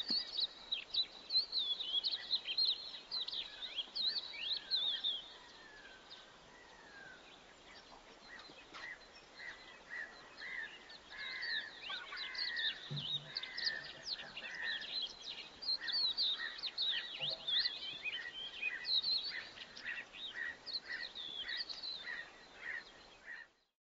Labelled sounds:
Crested Lark (Galerida cristata)
- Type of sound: song